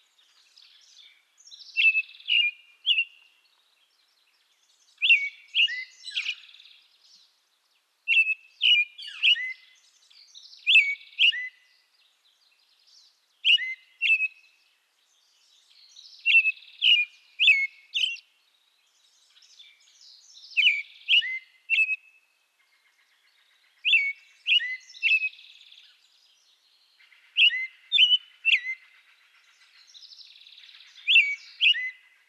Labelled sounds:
American Robin (Turdus migratorius)
- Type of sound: song